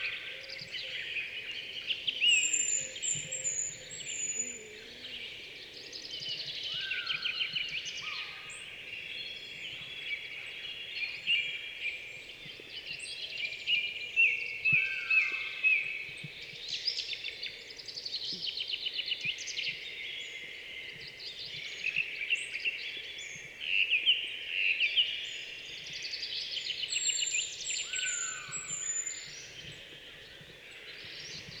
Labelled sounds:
Hazel Grouse (Tetrastes bonasia)
- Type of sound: song
- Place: Grande-Rivière Château, Jura, Bourgogne-Franche-Comté, France
- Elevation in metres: 1100
- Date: 2021-03-28 08:00